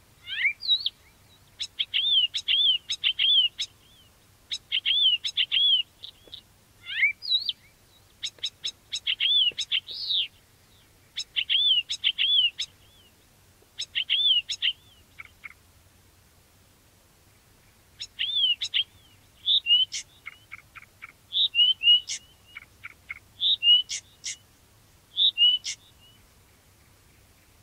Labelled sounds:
Blyth's Reed Warbler (Acrocephalus dumetorum)